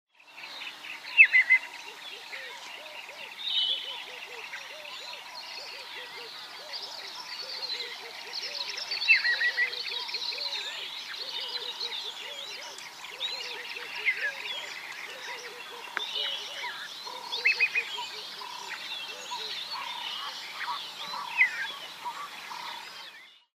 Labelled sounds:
Red-faced Mousebird (Urocolius indicus)
- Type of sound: call
- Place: Bontebok National Park, Swellendam, Western Cape, South Africa
- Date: 2017-09-29 08:00